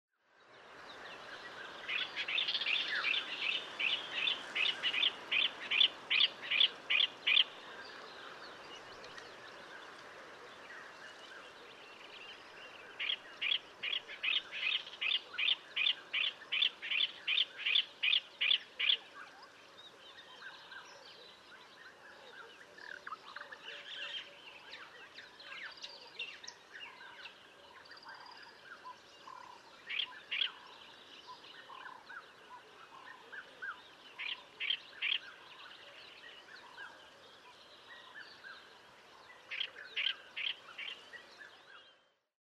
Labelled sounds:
Yellow-breasted Apalis (Apalis flavida)
- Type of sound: song
- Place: Mkhuze Game Reserve, Kwazulu-Natal, South Africa
- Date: 2014-11-04 08:00